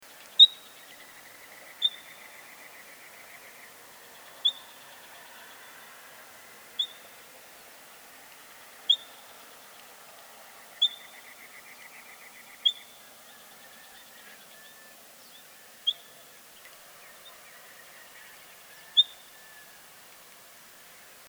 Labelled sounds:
Abert's Towhee (Melozone aberti)
- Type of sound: call
- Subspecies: dumeticola
- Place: 66th Ave/Tyler Street, Thermal, Riverside County, California, United States
- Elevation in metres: -40
- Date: 2015-05-13 06:47